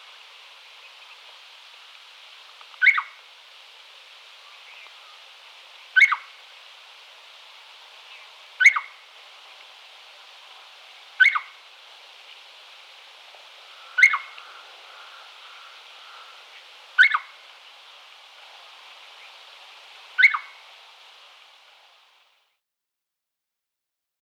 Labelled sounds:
Spot-breasted Scimitar Babbler (Erythrogenys mcclellandi)
- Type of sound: song